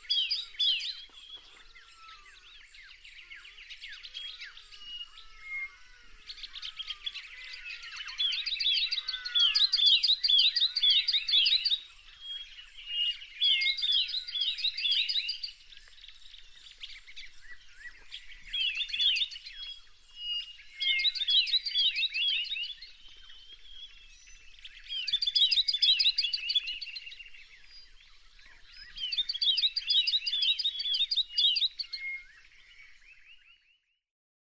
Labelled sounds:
Red-winged Grey Warbler (Drymocichla incana)
- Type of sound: song